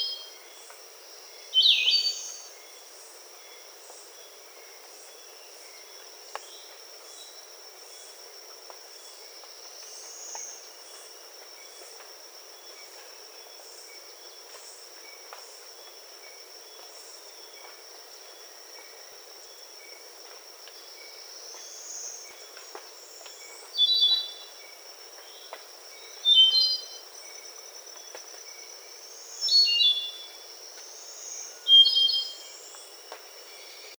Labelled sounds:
Andean Solitaire (Myadestes ralloides)
- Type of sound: song